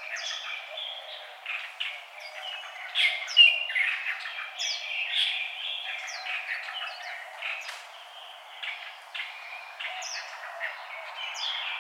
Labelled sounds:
Swinhoe's White-eye (Zosterops simplex)
- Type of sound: dawn song